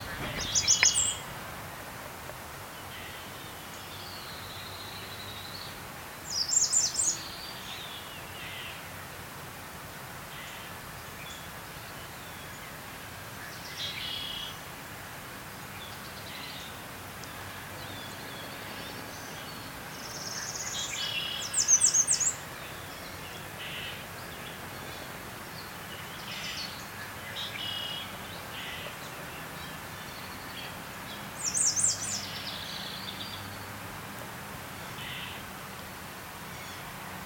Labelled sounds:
American Redstart (Setophaga ruticilla)
- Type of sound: song
- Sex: male
- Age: adult
- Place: Hawk Rise Sanctuary (near Linden), Union County, New Jersey, United States
- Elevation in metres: 0
- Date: 2020-05-13 07:00